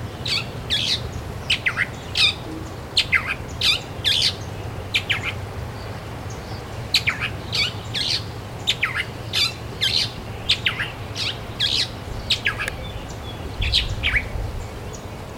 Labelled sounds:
San Cristobal Mockingbird (Mimus melanotis)
- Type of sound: song